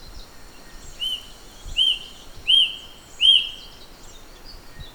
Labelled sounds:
Rusty-breasted Cuckoo (Cacomantis sepulcralis)
- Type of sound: song
- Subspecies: virescens
- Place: Lore Lindu (Anaso Trail: lower), Sulawesi, Indonesia
- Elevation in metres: 1800
- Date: 2014-02-13 10:13
- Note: Same bird as XC255442